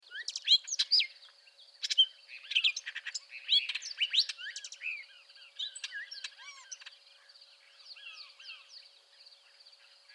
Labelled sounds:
Hooded Oriole (Icterus cucullatus)
- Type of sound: dawn song, imitation
- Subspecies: nelsoni
- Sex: male
- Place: Portal, Arizona, United States
- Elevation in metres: 1400
- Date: 2019-07-18 04:51
- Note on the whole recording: not seen; from up in a 12 m planted conifer; different location from those recorded earlier this summer; includes imitation of palmeri Curve-billed Thrasher; also Myiarchus tyrannulus appropriation